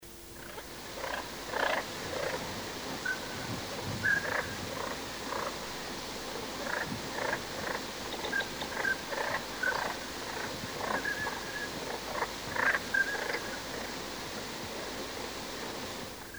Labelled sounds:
Red Shoveler (Spatula platalea)
- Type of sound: call
- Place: Santa Cruz: near n side of Lago Cardiel, Argentina
- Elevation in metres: 650
- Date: 1984-02-19